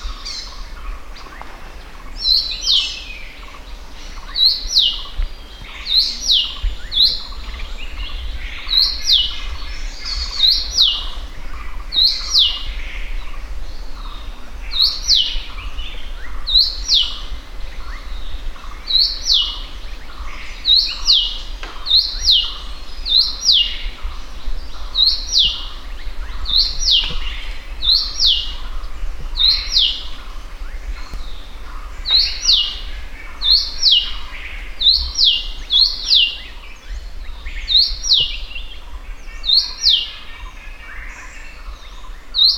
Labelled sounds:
Buff-breasted Babbler (Pellorneum tickelli)